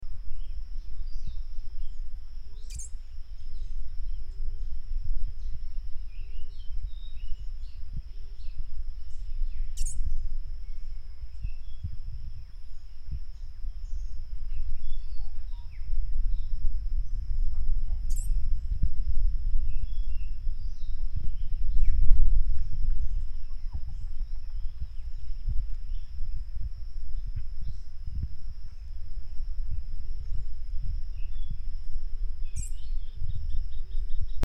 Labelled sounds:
Swallow Tanager (Tersina viridis)
- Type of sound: call
- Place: Sierra Nevada de Santa Marta, Magdalena, Colombia
- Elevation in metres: 1000
- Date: 2008-02-01 17:15
- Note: A calling male, birds were surprisingly common on the lower slopes of the sierra